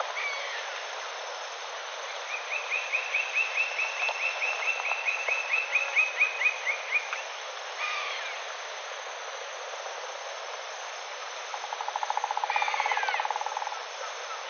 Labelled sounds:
Lineated Woodpecker (Dryocopus lineatus)
- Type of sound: drumming, song
- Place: South of Palermo, Bolivia
- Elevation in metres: 190
- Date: 2021-05-09 07:59